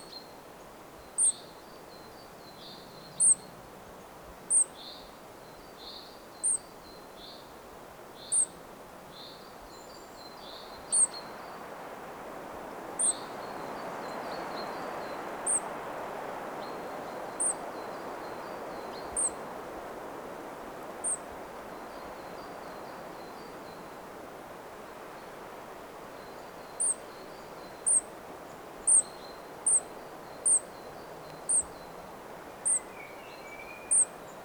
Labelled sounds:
Common Firecrest (Regulus ignicapilla)
- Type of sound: begging call